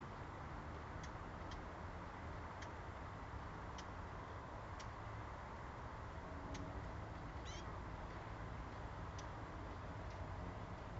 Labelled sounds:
Lesser Whitethroat (Curruca curruca)
- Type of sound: call
- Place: Cheboksary, gorod Cheboksary, Chuvashia, Russian Federation
- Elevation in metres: 190
- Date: 2013-08-03 11:30